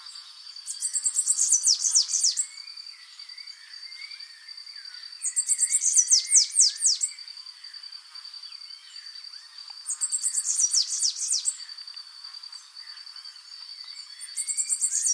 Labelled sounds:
Bananaquit (Coereba flaveola)
- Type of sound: song
- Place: Reserva Ecológica de Guapi Açu (REGUA), RJ, Brazil
- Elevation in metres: 30
- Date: 2015-11-21 18:00